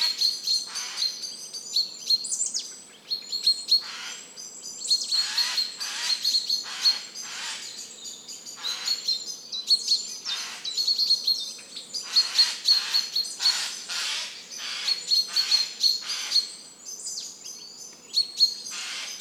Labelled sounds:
Eurasian Jay (Garrulus glandarius)
- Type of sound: alarm call